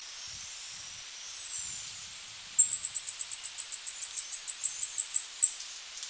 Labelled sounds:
Green-and-black Fruiteater (Pipreola riefferii)
- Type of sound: song?
- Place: El Morro - Aricagua road, Merida, Venezuela
- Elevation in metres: 1000
- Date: 2000-07-31 10:00
- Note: ID certainty 100%. (Archiv. tape 114 side B track 8 seq. A)